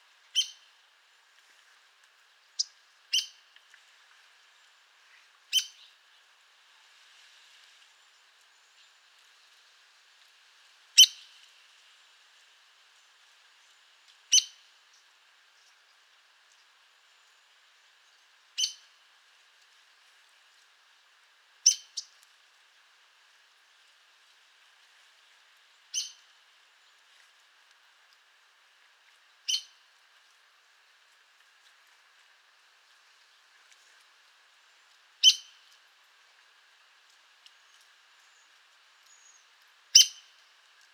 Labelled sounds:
Arizona Woodpecker (Leuconotopicus arizonae)
- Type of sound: call
- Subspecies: arizonae
- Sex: male
- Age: adult
- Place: Portal, Arizona, United States
- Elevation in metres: 1400
- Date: 2022-12-13 15:11
- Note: male calling